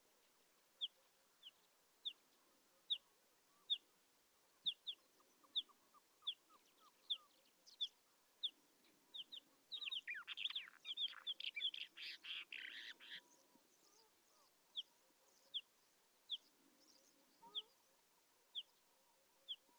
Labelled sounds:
Isabelline Wheatear (Oenanthe isabellina)
- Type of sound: song